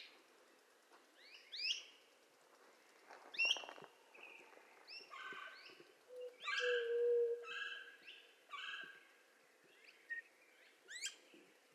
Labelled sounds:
White-tipped Dove (Leptotila verreauxi)
- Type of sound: song